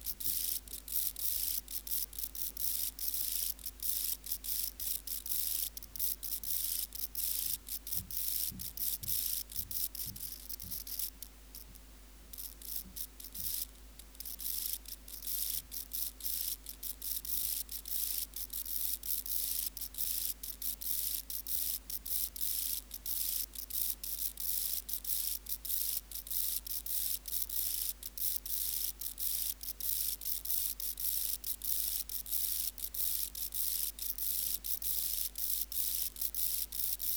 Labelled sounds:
Chorthippus karelini
- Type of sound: courtship song